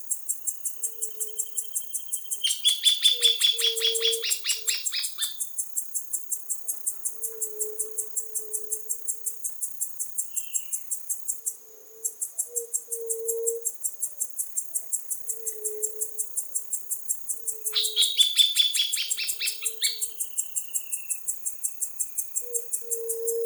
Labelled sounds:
Planalto Woodcreeper (Dendrocolaptes platyrostris)
- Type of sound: call
- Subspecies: platyrostris
- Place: Campo Mourão, Paraná, Brazil
- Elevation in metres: 600
- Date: 2018-02-25 15:30